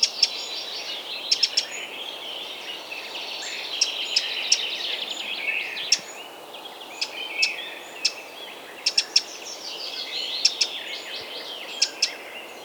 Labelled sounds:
Eurasian Wren (Troglodytes troglodytes)
- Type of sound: alarm call